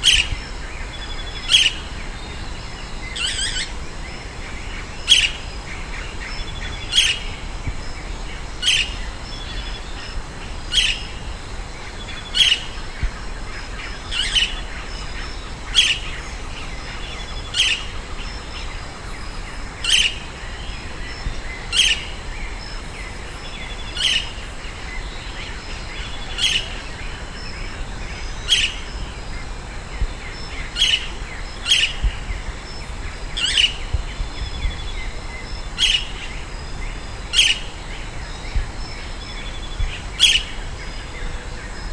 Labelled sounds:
Boat-billed Flycatcher (Megarynchus pitangua)
- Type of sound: dawn song